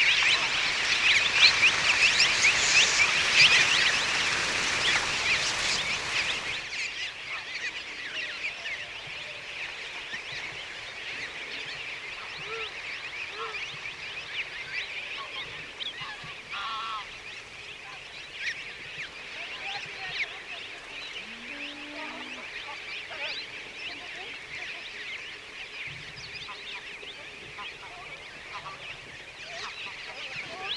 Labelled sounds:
Mongolian Finch (Bucanetes mongolicus)
- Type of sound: flight call